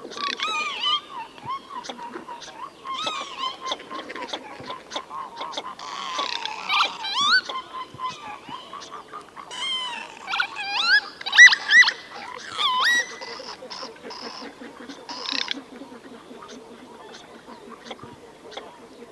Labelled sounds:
Northern Shoveler (Spatula clypeata)